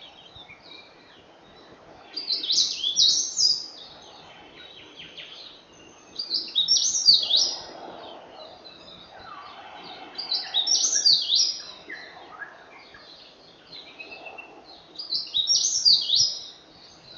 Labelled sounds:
Timor Leaf Warbler (Phylloscopus presbytes)
- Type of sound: song